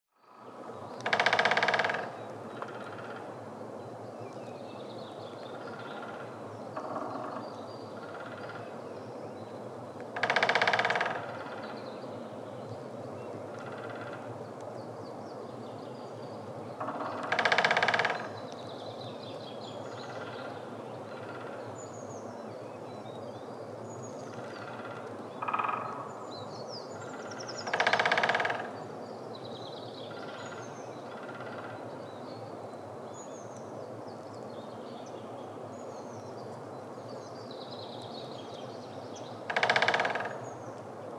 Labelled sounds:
Great Spotted Woodpecker (Dendrocopos major)
- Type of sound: call
- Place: Båtfors, Uppland, Sweden
- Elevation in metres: 50
- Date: 2012-03-24 07:00
- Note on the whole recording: Two cuts. Foreground bird with unusually long drum for great spotted woodpecker. Also a lesser spotted quite prominently in the background